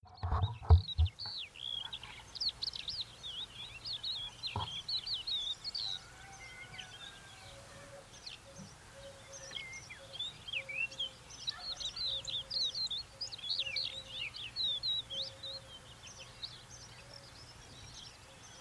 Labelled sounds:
Crested Lark (Galerida cristata)
- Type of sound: mimicry, song
- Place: Sant'Egidio alla Vibrata, TE, Italy
- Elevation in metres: 240
- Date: 2019-05-03 08:30
- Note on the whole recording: In the 3rd and 4th refrain great mimicry of Linnet, around 0:33 two clear calls of Siskin. Interestingly, these Larks are believed to be resident here all year round and while Linnet is a regular wintering presence at this place every year, Siskin appeared only during winter 2015/2016, so this bird must have learned the call at that time (or the call has been passed to the following generations)